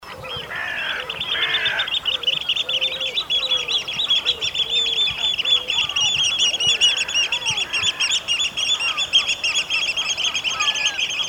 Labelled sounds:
Eurasian Oystercatcher (Haematopus ostralegus)
- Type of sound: display song
- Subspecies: ostralegus
- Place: Hallands Väderö, Sweden
- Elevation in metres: 0
- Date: 2023-05-15 06:27
- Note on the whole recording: 4 birds, presumably males, flying in large circles close together